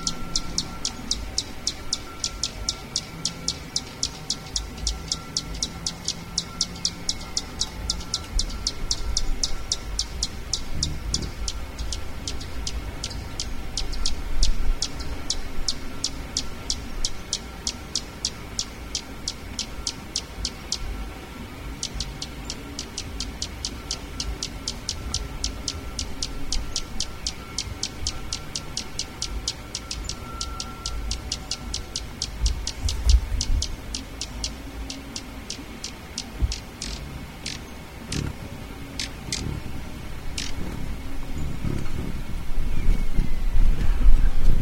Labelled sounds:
Steely-vented Hummingbird (Saucerottia saucerottei)
- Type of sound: song